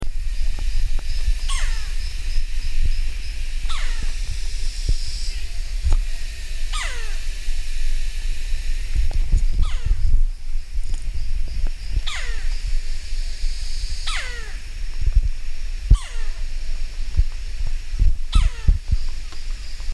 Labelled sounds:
Red-necked Woodpecker (Campephilus rubricollis)
- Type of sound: call
- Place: Explorer's Inn, Tambopata, Peru
- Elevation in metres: 200
- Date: 2003-09-22 8:00